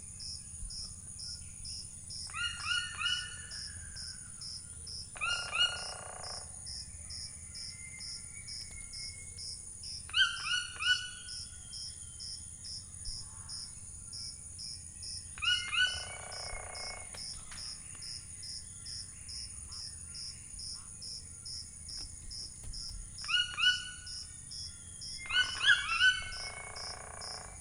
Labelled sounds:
Rufous-headed Woodpecker (Celeus spectabilis)
- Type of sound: song